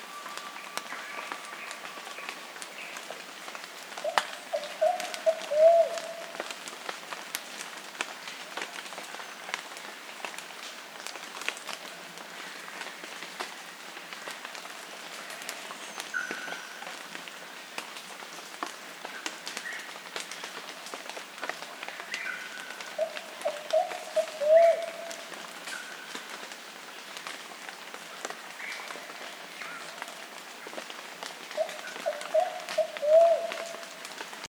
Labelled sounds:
Plumbeous Pigeon (Patagioenas plumbea)
- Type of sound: song